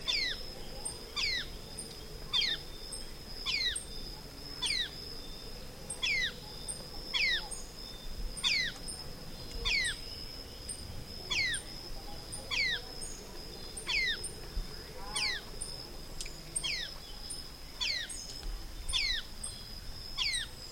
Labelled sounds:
Stripe-breasted Spinetail (Synallaxis cinnamomea)
- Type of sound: call
- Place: Ocaña, Agua de la Virgen, Cerro de la virgen, Norte de Santander, Colombia
- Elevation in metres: 1600
- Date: 2005-07-30 17:36